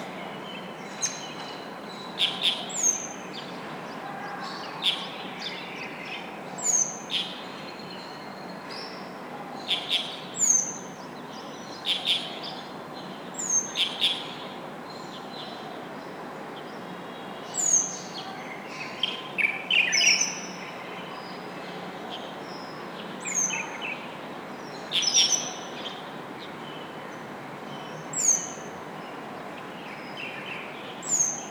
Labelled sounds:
Chinese Blackbird (Turdus mandarinus)